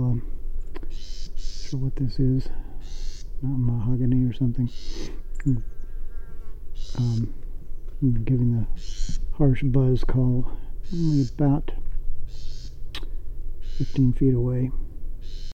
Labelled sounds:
Bewick's Wren (Thryomanes bewickii)
- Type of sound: call